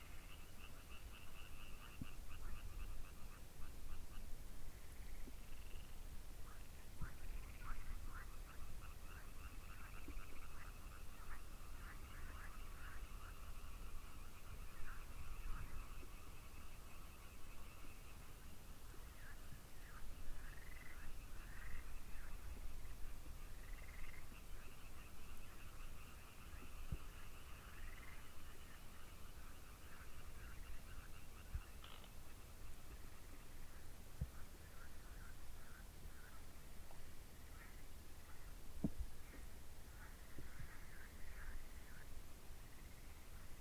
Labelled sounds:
Baillon's Crake (Zapornia pusilla)
- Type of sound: call